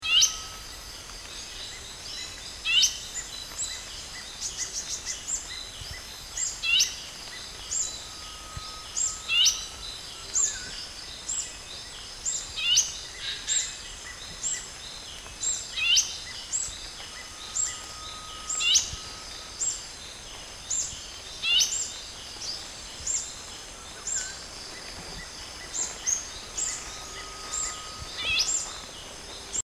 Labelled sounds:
Finsch's Bulbul (Iole finschii)
- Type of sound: call
- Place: Johor, Panti Forest Reserve, Bunker Trail, Malaysia
- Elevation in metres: 50
- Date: 2018-05-28 07:30